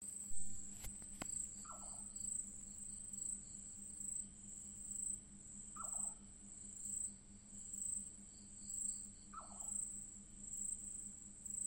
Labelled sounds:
Jerdon's Nightjar (Caprimulgus atripennis)
- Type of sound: call
- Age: adult
- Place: Karnataka, India
- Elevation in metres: 22
- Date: 2020-03-20 04:00
- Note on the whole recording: Jerdon's Night Jar early morning call